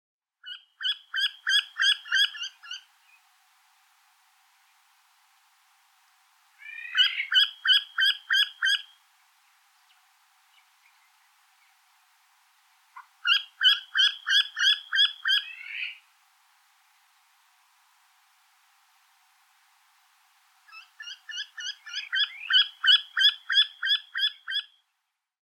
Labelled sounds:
Red-throated Wryneck (Jynx ruficollis)
- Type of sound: call
- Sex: female, male
- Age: adult
- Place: JB Marks Local Municipality, Southern DC, North West, South Africa
- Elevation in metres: 1400
- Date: 2020-07-25 08:30
- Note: Two birds calling from thornveld